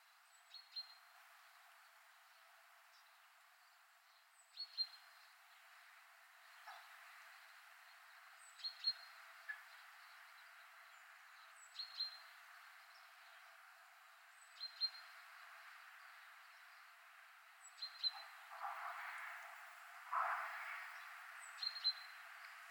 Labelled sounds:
Great Tit (Parus major)
- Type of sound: song